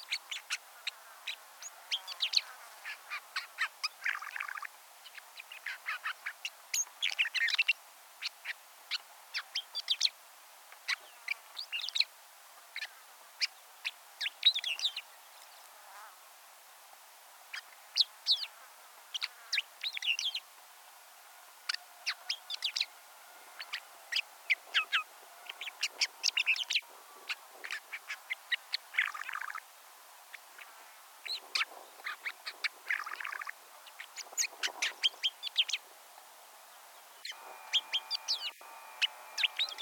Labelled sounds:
Banded Martin (Neophedina cincta)
- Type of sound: song